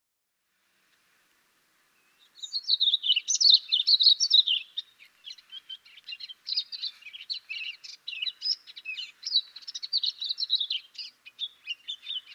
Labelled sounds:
Yellow-bellied Eremomela (Eremomela icteropygialis)